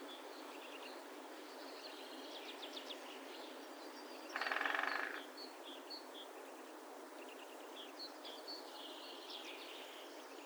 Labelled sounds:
Lesser Spotted Woodpecker (Dryobates minor)
- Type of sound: drumming